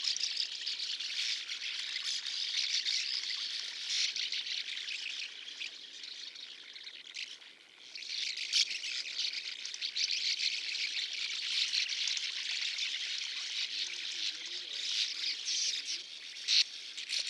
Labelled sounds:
Pale Martin (Riparia diluta)